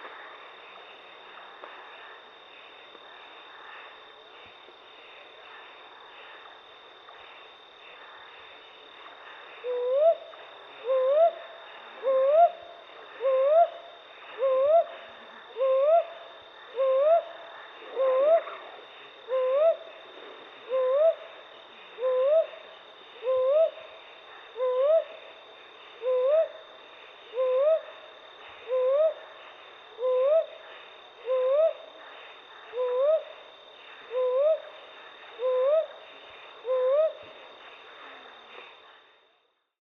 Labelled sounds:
Brown Hawk-Owl (Ninox scutulata)
- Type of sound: song